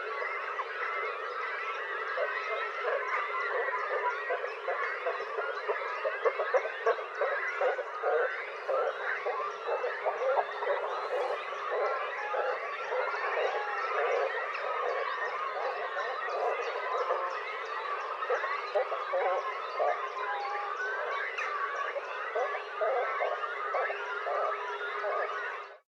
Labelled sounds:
Great Cormorant (Phalacrocorax carbo)
- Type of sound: call